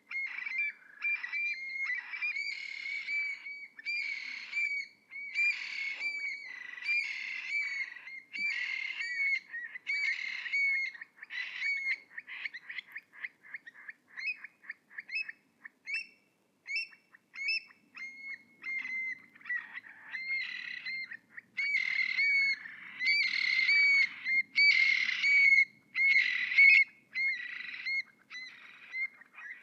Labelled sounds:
Eurasian Stone-curlew (Burhinus oedicnemus)